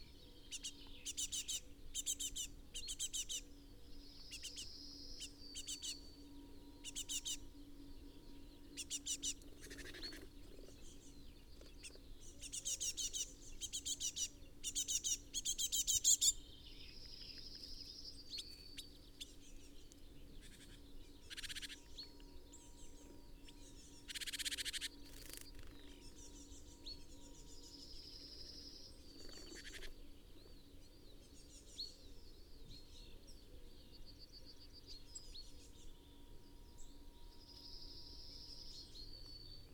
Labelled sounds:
Great Tit (Parus major)
- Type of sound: begging call, call
- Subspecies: newtoni
- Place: Ryedale District (near Helperthorpe), North Yorkshire, England, United Kingdom
- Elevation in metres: 80
- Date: 2018-07-03 05:38